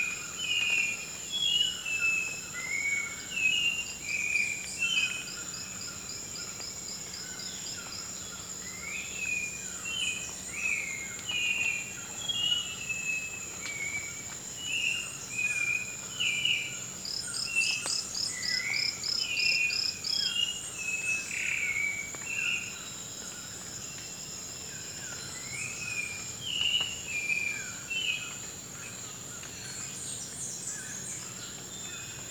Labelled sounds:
Dagua Thrush (Turdus daguae)
- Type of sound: song